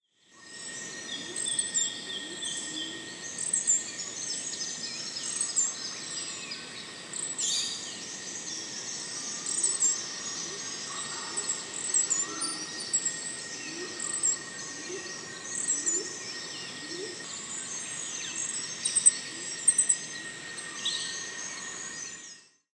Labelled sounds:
Blue-faced Parrotfinch (Erythrura trichroa)
- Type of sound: call
- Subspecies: sigillifer
- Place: Tully Falls National Park, Queensland, Australia
- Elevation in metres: 900
- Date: 2020-01-19 08:00